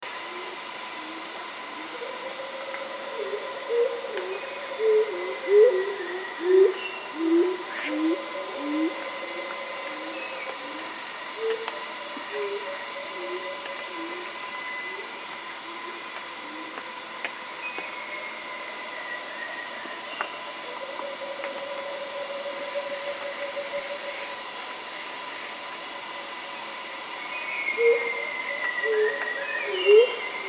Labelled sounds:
Black-faced Coucal (Centropus melanops)
- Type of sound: song
- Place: Mindanao: Bislig; PICOP, Philippines
- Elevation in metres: 150
- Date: 2010-04-18